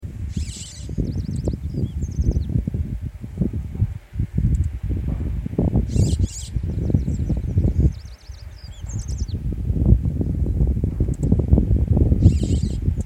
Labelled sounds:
Dwarf Jay (Cyanolyca nanus)
- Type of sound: call
- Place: Route 175 near Santiago Comaltepec, Oaxaca, Mexico
- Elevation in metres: 2800
- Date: 2017-04-10 09:37